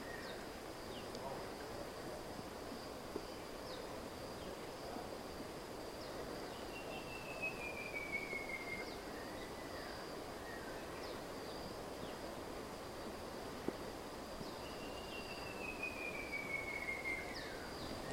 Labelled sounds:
Comoros Cuckooshrike (Ceblepyris cucullatus)
- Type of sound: call